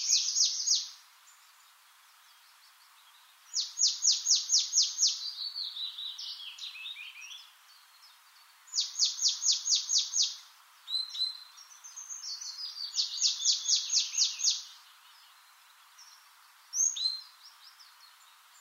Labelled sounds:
Marsh Tit (Poecile palustris)
- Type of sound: song